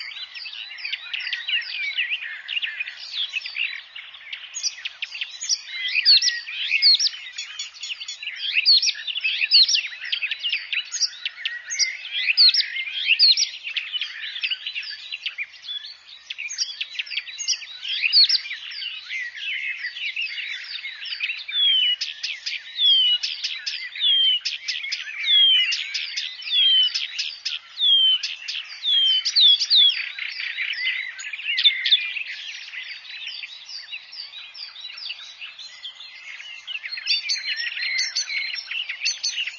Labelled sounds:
Blyth's Reed Warbler (Acrocephalus dumetorum)